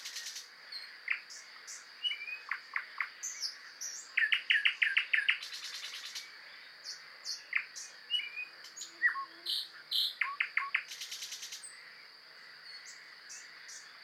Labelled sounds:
Thrush Nightingale (Luscinia luscinia)
- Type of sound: song